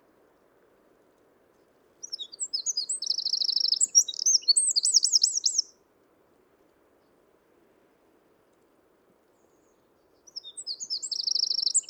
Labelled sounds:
Eurasian Wren (Troglodytes troglodytes)
- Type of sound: song